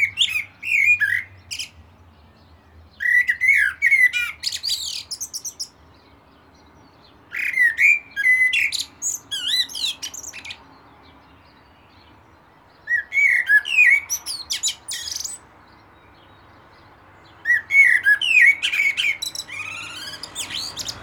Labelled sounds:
Common Blackbird (Turdus merula)
- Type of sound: song